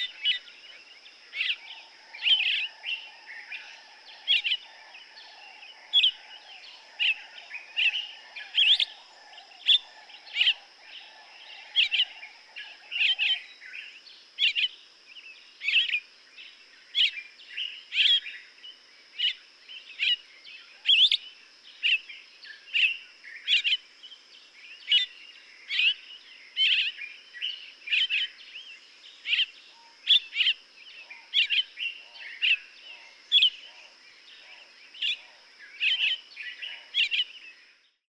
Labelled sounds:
Violet-backed Starling (Cinnyricinclus leucogaster)